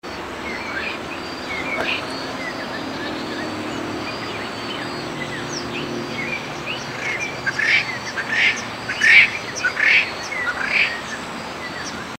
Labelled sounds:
Double-spurred Spurfowl (Pternistis bicalcaratus)
- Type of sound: call
- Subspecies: adamauae
- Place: Hotel Mondial, Bamenda, Cameroon
- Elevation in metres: 1300
- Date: 2012-04-04
- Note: calling uphill from the hotel in mixed farmbush